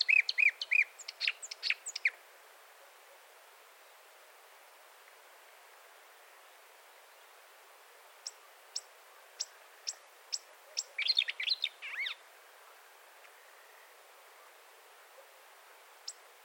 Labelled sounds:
Marsh Warbler (Acrocephalus palustris)
- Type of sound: song